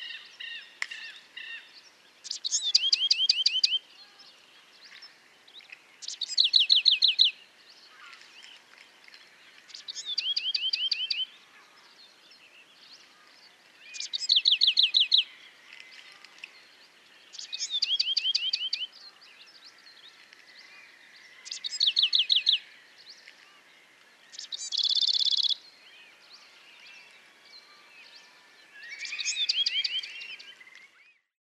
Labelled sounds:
Grass Wren (Cistothorus platensis)
- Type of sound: song